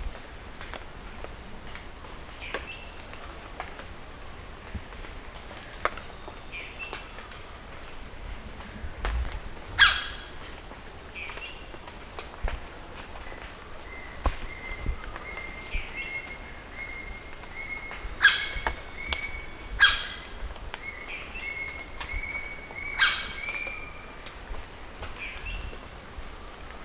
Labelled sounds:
Black-necked Red Cotinga (Phoenicircus nigricollis)
- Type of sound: song